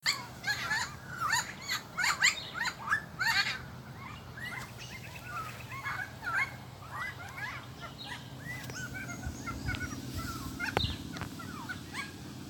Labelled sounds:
Helmeted Friarbird (Philemon buceroides)
- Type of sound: call, song
- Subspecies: gordoni
- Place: East Point, Darwin Municipality, Northern Territory, Australia
- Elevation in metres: 20
- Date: 2022-05-01 11:05